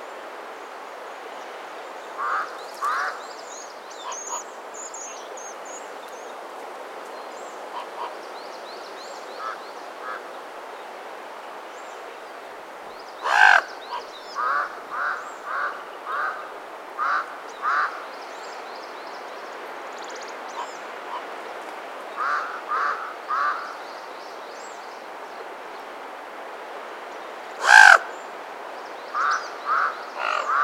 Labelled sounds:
White-necked Raven (Corvus albicollis)
- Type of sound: call